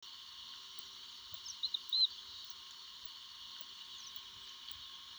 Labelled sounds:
White-cheeked Pintail (Anas bahamensis)
- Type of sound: call
- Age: adult
- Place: Bertioga, São Paulo, Brazil
- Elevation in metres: 10
- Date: 2021-11-07 08:00